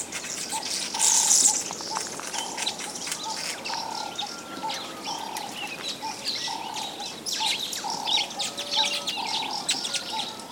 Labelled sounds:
White-browed Sparrow-Weaver (Plocepasser mahali)
- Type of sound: call